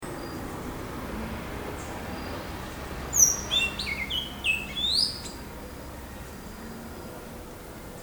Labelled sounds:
Cinnamon-bellied Saltator (Saltator grandis)
- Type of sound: song
- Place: Tegucigalpa, Departamento de Francisco Morazán, Honduras
- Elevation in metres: 1000
- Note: Recorded with my Huawei P10 Rec Forge II app at 44Khz/16 bit